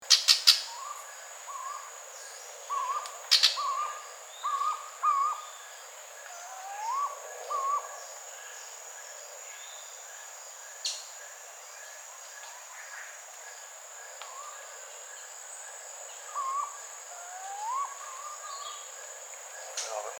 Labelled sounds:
Bay Wren (Cantorchilus nigricapillus)
- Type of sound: call
- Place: Pipeline Road, Colon, Panama
- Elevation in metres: 50
- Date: 2009-03-19 08:00
- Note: calls from a group of 3-4 birds; various call types in this cut